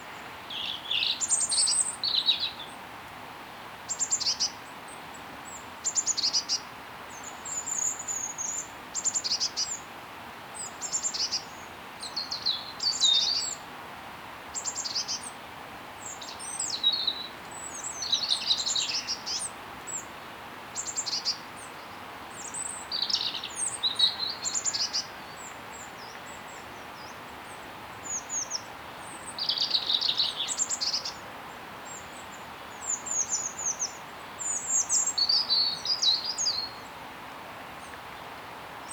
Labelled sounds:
Eurasian Blue Tit (Cyanistes caeruleus)
- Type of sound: call, song
- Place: Gemeinde Schlins (near Schlins), Feldkirch, Vorarlberg, Austria
- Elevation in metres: 550
- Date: 2021-02-22 17:35
- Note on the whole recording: unattended recording, from 17:00 - 18:00, often very noisy (chain saw, moped), garden, tree with "very interesting" hollow for a nest site (last year nest site of a Marsh Tit), this year Marsh Tit, Blue Tit and Great Tit come to see